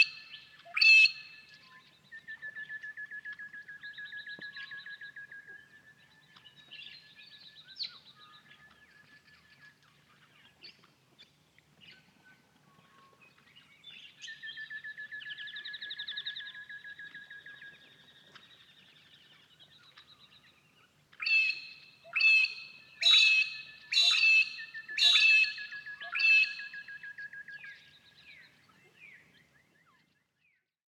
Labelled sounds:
Magpie-lark (Grallina cyanoleuca)
- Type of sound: song